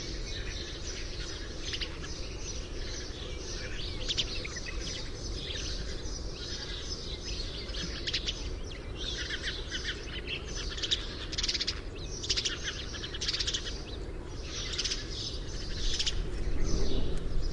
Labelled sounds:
House Sparrow (Passer domesticus)
- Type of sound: call
- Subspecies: indicus
- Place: Kalewadi, Pune, Maharashtra, India
- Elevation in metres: 850
- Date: 2018-08-02 11:10